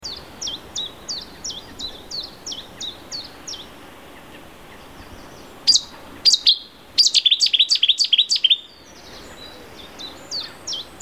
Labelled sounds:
Cetti's Warbler (Cettia cetti)
- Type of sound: song
- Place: Slapton Ley, Devon, United Kingdom
- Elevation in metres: 9
- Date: 2015-04-08 08:00